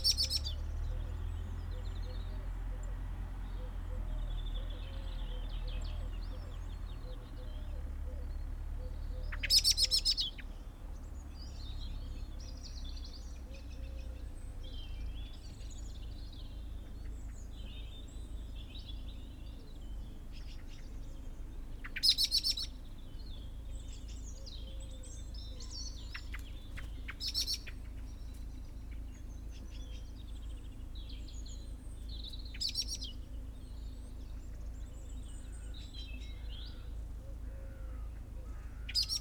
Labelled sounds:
Common Blackbird (Turdus merula)